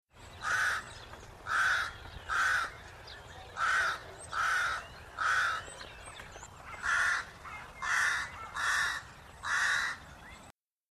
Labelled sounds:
Rook (Corvus frugilegus)
- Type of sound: call
- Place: Handschuhsheimer Feld, (near Heidelberg), Baden-Württemberg, Germany
- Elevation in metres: 110
- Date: 2019-02-19 15:57